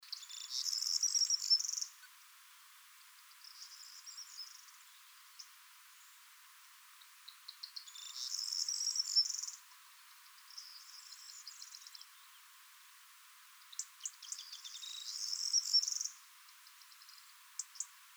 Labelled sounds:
Corn Bunting (Emberiza calandra)
- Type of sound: song
- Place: Ervedal, Avis, Portalegre, Portugal
- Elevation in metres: 200
- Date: 2019-02-04 18:00
- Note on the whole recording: Editing: High-pass filter, cutoff frequency 1kHz, some amplification. Equipment: Olympus LS-12 digital recorder with Audio-technica ATR 6550 shotgun